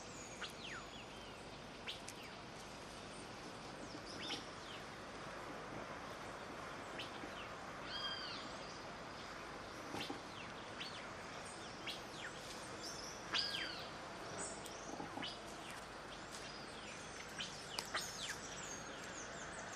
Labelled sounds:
Bare-faced Curassow (Crax fasciolata)
- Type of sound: call
- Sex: male
- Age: adult
- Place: Núcleo da VALE - Carajás, Parauapebas-PA, Pará, Brazil
- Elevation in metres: 650
- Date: 2023-09-06 6:50
- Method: in the hand